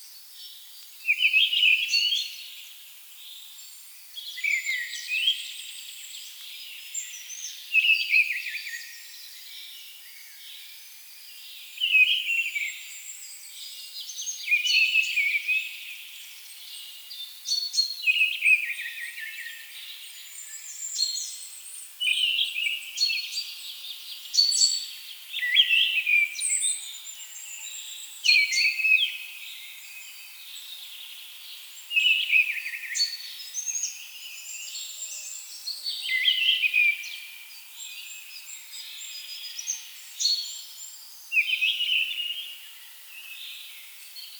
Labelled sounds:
Mistle Thrush (Turdus viscivorus)
- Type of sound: song